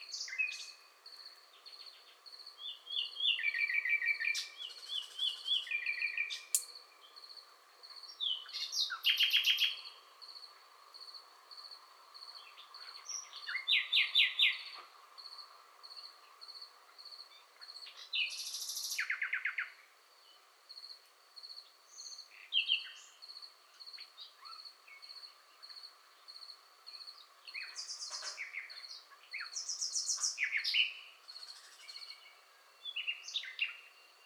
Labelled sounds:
Common Nightingale (Luscinia megarhynchos)